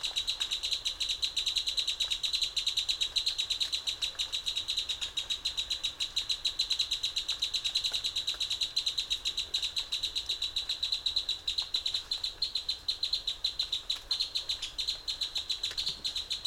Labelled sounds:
Curve-winged Sabrewing (Pampa curvipennis)
- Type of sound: alarm call